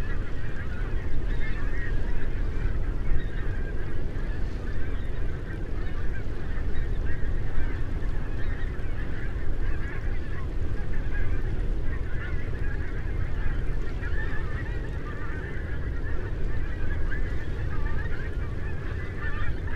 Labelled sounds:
Pink-footed Goose (Anser brachyrhynchus)